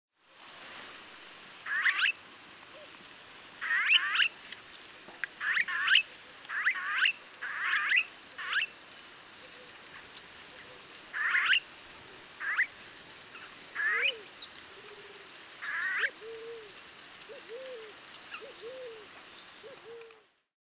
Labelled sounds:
Wattled Starling (Creatophora cinerea)
- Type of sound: call
- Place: Bilen Lodge area, Ethiopia
- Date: 2015-12-06 17:00